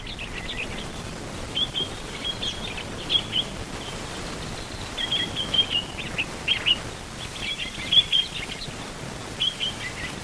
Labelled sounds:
Cape Bulbul (Pycnonotus capensis)
- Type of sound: call
- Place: Jansenville, Eastern Cape, South Africa
- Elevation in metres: 550
- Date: 2014-08-01 11:00